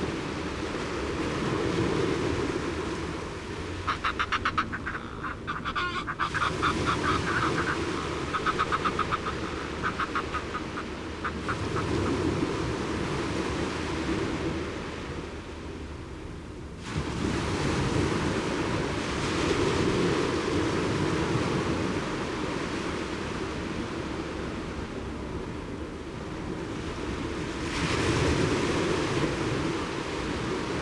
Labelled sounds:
Northern Fulmar (Fulmarus glacialis)
- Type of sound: call